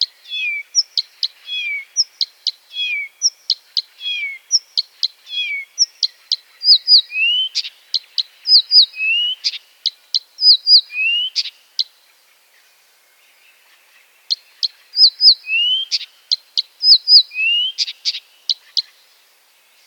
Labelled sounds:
Blyth's Reed Warbler (Acrocephalus dumetorum)
- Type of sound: song